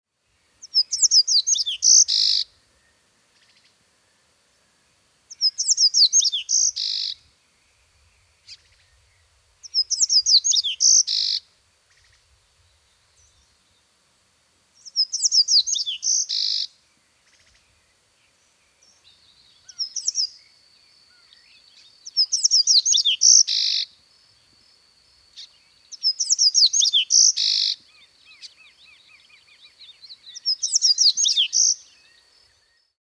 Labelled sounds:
Yellow-bellied Seedeater (Sporophila nigricollis)
- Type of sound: song
- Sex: male
- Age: adult
- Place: Trilha para o Capão, Lencois-BA, Bahia, Brazil
- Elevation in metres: 950
- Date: 2021-02-02 06:30